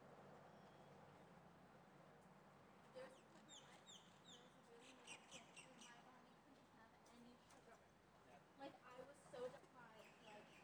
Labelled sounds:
Common Myna (Acridotheres tristis)
- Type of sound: song